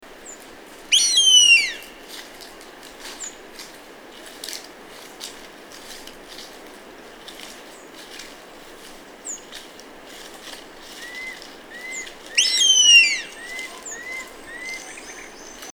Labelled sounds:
Grey-lined Hawk (Buteo nitidus)
- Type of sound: canto
- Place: Parque das Trilhas, Guaramiranga-CE, Ceará, Brazil
- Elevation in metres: 880
- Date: 2014-07-27 13:30